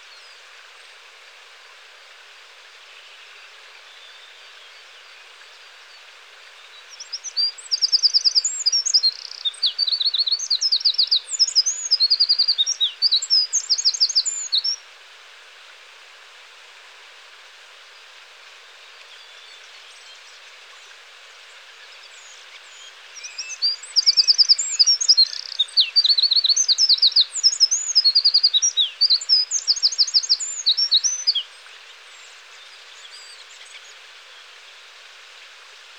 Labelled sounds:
Eurasian Wren (Troglodytes troglodytes)
- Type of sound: song